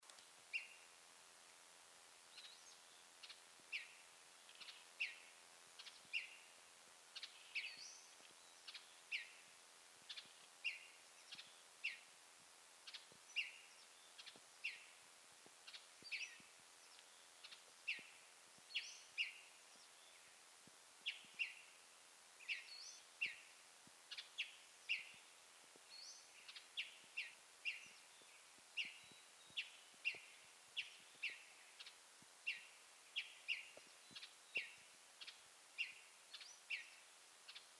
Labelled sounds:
Western Bluebird (Sialia mexicana)
- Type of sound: call, dawn song
- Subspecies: anabelae
- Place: La Corona Arriba, Sierra San Pedro Martir, Baja California, Mexico
- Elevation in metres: 2400
- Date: 2006-05-10 05:10